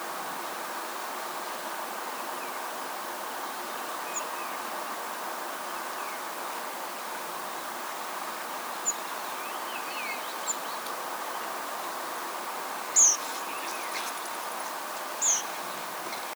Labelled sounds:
Olive-backed Pipit (Anthus hodgsoni)